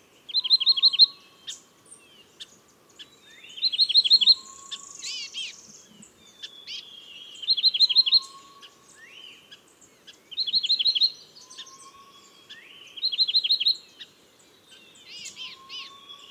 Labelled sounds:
Green Shrike-babbler (Pteruthius xanthochlorus)
- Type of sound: song